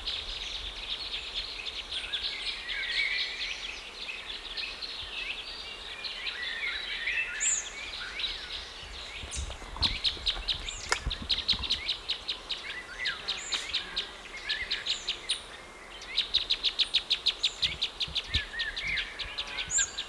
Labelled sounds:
Red Crossbill (Loxia curvirostra)
- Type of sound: call